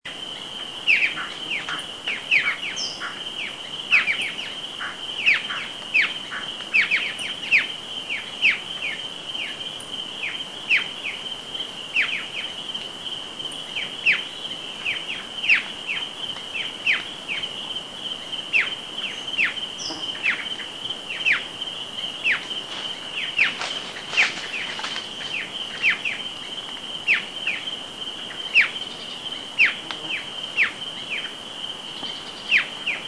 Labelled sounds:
Silvery-flanked Antwren (Myrmotherula luctuosa)
- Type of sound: song
- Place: Pernambuco, Igarassu, Usina São José, Brazil
- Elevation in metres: 4
- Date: 2005-10-10
- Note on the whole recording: ADMIN 17/10/2013: initially uploaded as M.axillaris, changed to M.luctuosa